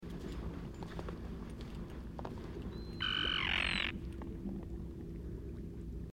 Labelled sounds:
White-cheeked Tern (Sterna repressa)
- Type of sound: call
- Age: adult
- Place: Gayal, Al Bad, Tabuk Province, Saudi Arabia
- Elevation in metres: 0
- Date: 2021-05-21 08:30